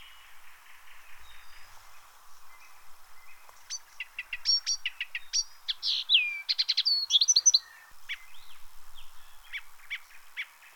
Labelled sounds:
Blyth's Reed Warbler (Acrocephalus dumetorum)